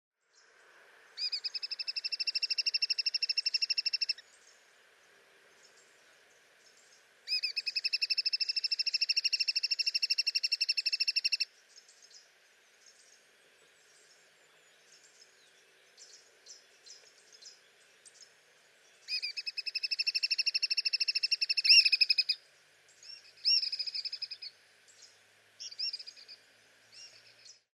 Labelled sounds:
Cliff Flycatcher (Hirundinea ferruginea)
- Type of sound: call
- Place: Florencia road, Caquetá, Colombia
- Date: 2021-11-17 09:30